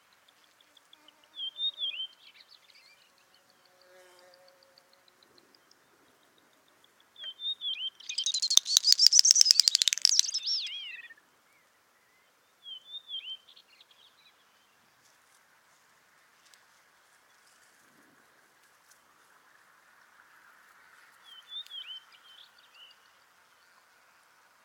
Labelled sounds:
Great Snipe (Gallinago media)
- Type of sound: song